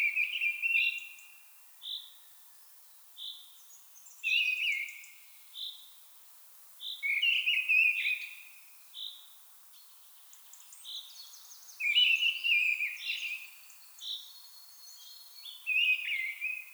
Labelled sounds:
Mistle Thrush (Turdus viscivorus)
- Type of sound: song